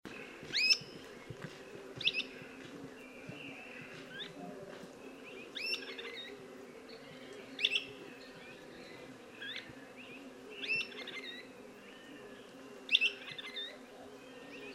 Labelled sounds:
Nutting's Flycatcher (Myiarchus nuttingi)
- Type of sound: dawn song
- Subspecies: inquietus
- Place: Cañón Cieneguilla, Alamos, Sonora, MX, Mexico
- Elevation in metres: 400
- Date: 2018-05-14 05:12
- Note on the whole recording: loud hum of bees; low inside dry, leafless TDF; interval shortened at 2:55